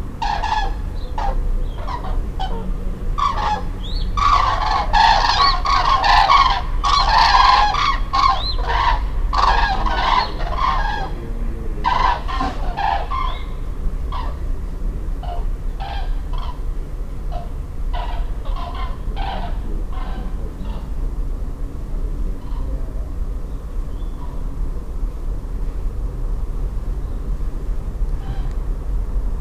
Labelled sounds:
Common Crane (Grus grus)